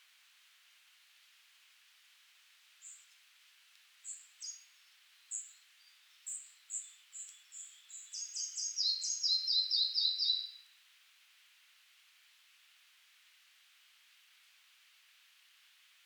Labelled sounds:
Red-breasted Flycatcher (Ficedula parva)
- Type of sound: song